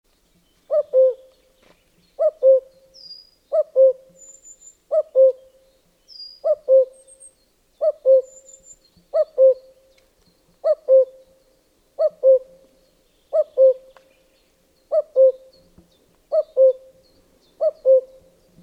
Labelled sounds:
Common Cuckoo (Cuculus canorus)
- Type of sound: song
- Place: Anfo, Provincia di Brescia, Lombardia, Italy
- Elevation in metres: 1600
- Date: 2016-05-08 08:30